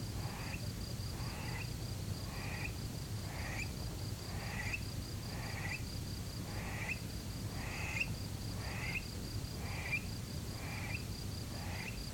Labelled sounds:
Eurasian Stone-curlew (Burhinus oedicnemus)
- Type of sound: song